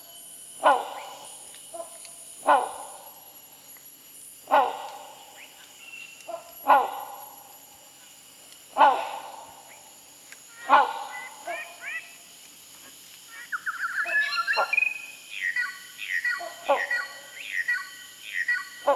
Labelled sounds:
Rhinoceros Hornbill (Buceros rhinoceros)
- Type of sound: call